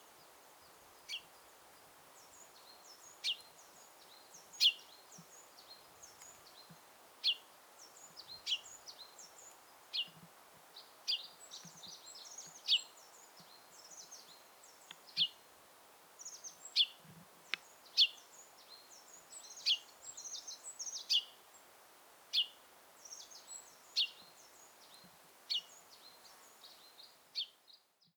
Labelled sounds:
Common Chaffinch (Fringilla coelebs)
- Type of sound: call